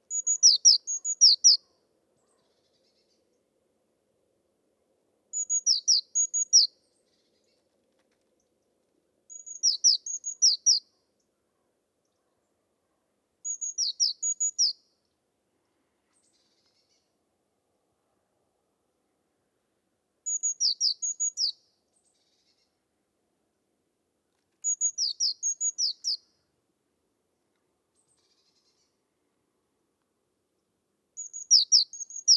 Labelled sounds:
Eurasian Blue Tit (Cyanistes caeruleus)
- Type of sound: song